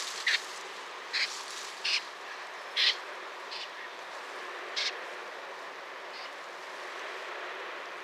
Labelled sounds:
Common Snipe (Gallinago gallinago)
- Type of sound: flight call, nocturnal flight call
- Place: Gif-sur-Yvette, Essonne, Île-de-France, France
- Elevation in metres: 70
- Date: 2020-12-15 17:30